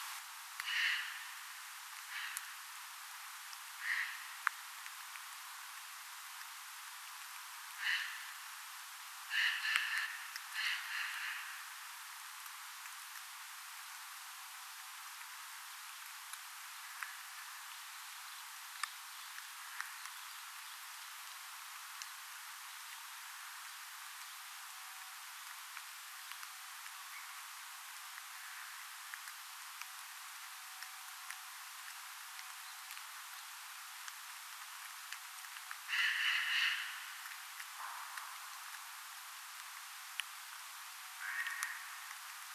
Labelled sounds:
Eurasian Jay (Garrulus glandarius)
- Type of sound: call
- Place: Augsburg, Haunstetten-Ost, Siebentischwald, Germany
- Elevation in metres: 500
- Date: 2016-01-01 08:30
- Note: "Rätschen" - in mixed forest -- sound was trapped